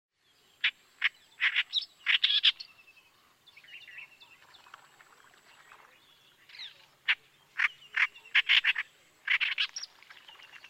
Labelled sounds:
Clamorous Reed Warbler (Acrocephalus stentoreus)
- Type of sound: song
- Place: Keoladeo National Park, Bharatpur, Rajasthan, India
- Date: 2019-04-06 08:00